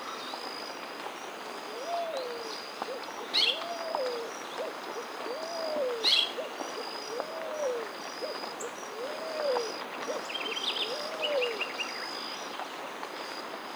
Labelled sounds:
Pale-vented Pigeon (Patagioenas cayennensis)
- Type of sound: song
- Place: Quebrada Madrigal, Cambao, Cundinamarca, Colombia
- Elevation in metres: 220
- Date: 2022-08-06 06:59